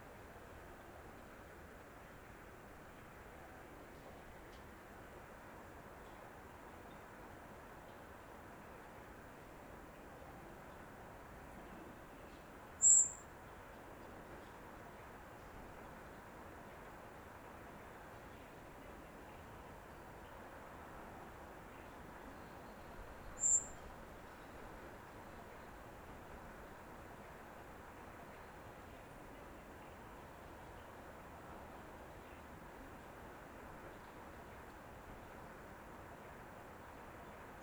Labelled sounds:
Grey-backed Thrush (Turdus hortulorum)
- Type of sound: call